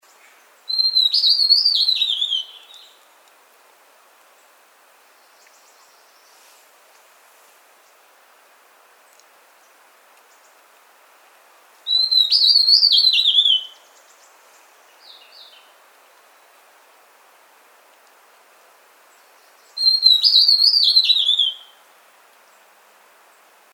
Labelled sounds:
Chinese Cupwing (Pnoepyga mutica)
- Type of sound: song
- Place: Wu Yi-Peng, Sichuan, China
- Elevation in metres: 2550
- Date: 2006-04-24 11:30